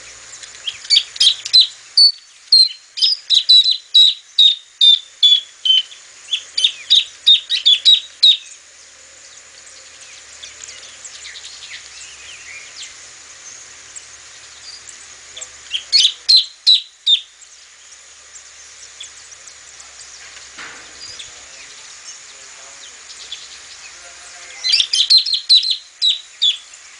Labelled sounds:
Freckle-breasted Thornbird (Phacellodomus striaticollis)
- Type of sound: song
- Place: Campo Belo do Sul, Santa Catarina, Brazil
- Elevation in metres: 900
- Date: 2012-01-30 15:06